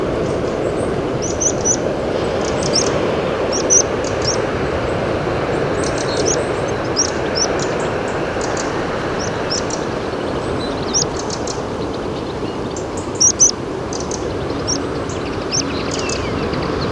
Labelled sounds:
Meadow Pipit (Anthus pratensis)
- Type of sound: flight call
- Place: Ireland (near Tara Hill), Wexford, County Wexford, Ireland
- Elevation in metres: 240
- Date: 2021-10-29 09:00